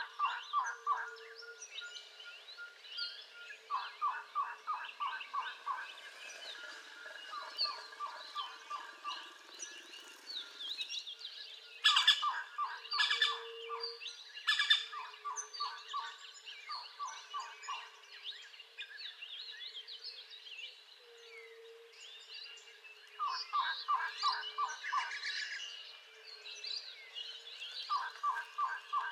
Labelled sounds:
Elegant Trogon (Trogon elegans)
- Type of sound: song